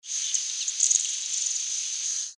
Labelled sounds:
Hooded Tanager (Nemosia pileata)
- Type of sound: call
- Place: Argentina